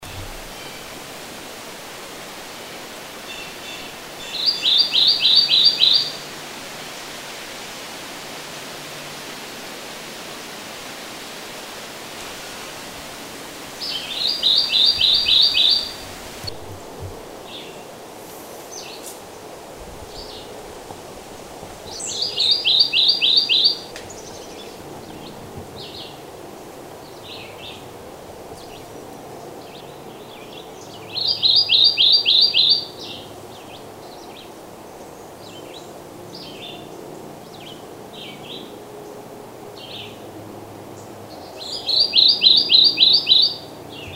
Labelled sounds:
Kentucky Warbler (Geothlypis formosa)
- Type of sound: song
- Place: Cross Mountain, Norris, Tenessee, United States
- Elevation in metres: 250
- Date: 2010-05-16